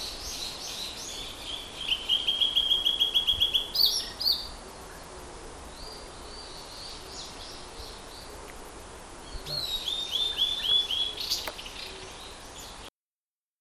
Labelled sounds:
Blue-and-white Flycatcher (Cyanoptila cyanomelana)
- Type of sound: song